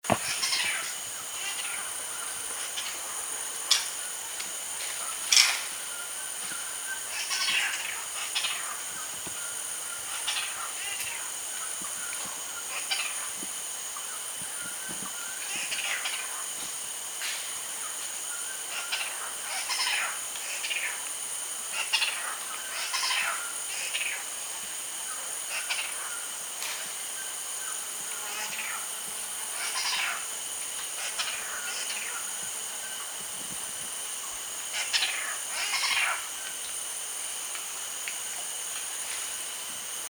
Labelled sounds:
Squirrel Cuckoo (Piaya cayana)
- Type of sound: call
- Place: Alta Floresta, Mato Grosso, Brazil
- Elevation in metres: 260
- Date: 2018-08-03 16:00
- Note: About 50ft away on edge of terra firme forest, a group of 3-4 birds